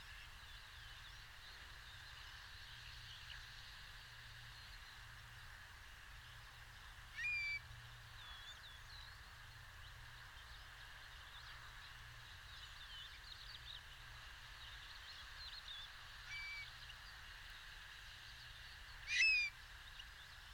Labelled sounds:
Eurasian Stone-curlew (Burhinus oedicnemus)